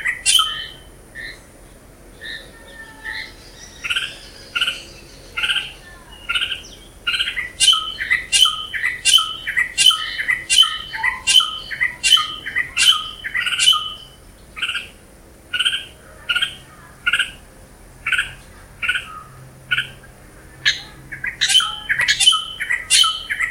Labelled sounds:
Greater Racket-tailed Drongo (Dicrurus paradiseus)